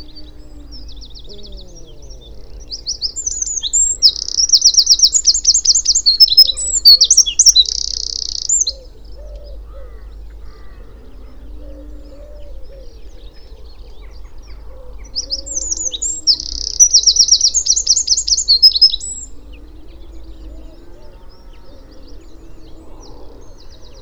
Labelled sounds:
Eurasian Wren (Troglodytes troglodytes)
- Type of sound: song